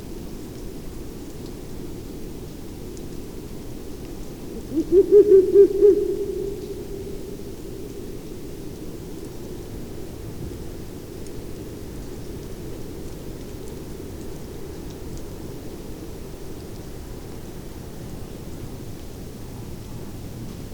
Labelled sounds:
Ural Owl (Strix uralensis)
- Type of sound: alarm call